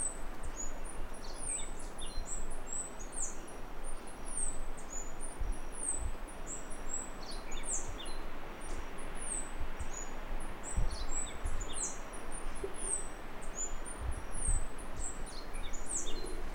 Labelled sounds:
Sierra Nevada Brushfinch (Arremon basilicus)